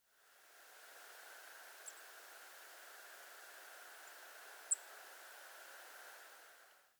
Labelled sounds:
Song Thrush (Turdus philomelos)
- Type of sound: flight call
- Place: Tychy Hetmańska (near Tychy), Tychy, śląskie, Poland
- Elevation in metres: 260
- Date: 2019-09-20 05:23